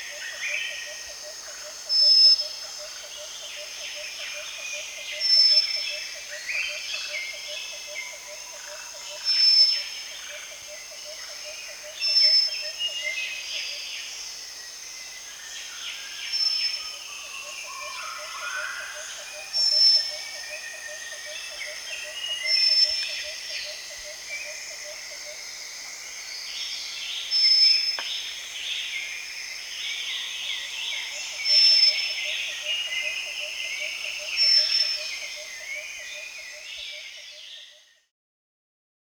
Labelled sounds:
White-crowned Forktail (Enicurus leschenaulti)
- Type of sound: call